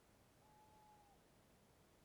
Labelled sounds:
Tawny Owl (Strix aluco)
- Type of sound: song
- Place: Beaucamps-Ligny, Nord, Hauts-de-France, France
- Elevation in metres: 40
- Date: 2020-04-03 23:30